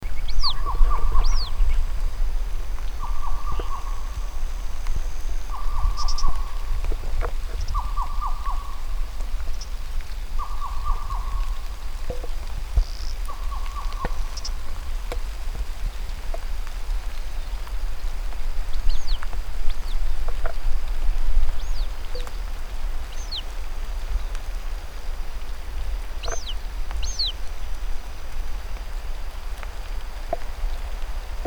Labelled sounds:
Malagasy Harrier (Circus macrosceles)
- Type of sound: call
- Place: Bemanevika, Bealanana District, Mahajanga Province, Madagascar
- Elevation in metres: 1600
- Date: 2020-12-01 08:40